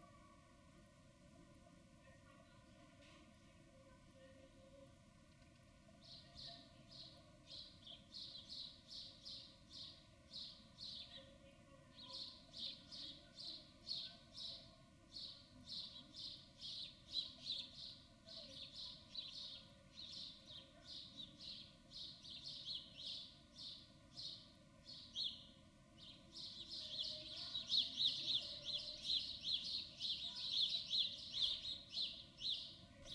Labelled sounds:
House Sparrow (Passer domesticus)